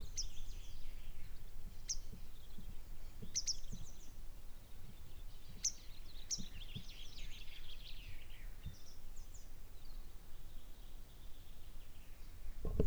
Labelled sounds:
Grey Wagtail (Motacilla cinerea)
- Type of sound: call
- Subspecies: patriciae
- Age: adult
- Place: Lagoa do Landroal, Portugal
- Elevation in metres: 800
- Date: 2023-04-03 10:12